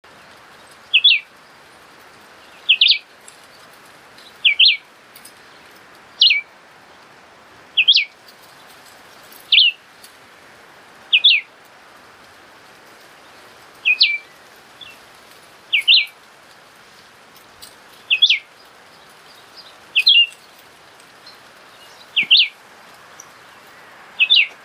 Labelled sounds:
Noronha Vireo (Vireo gracilirostris)
- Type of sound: song
- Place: Arquipelago de Fernando de Noronha, Pernambuco, Brazil
- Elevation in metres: 70
- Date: 2018-08-08 8:05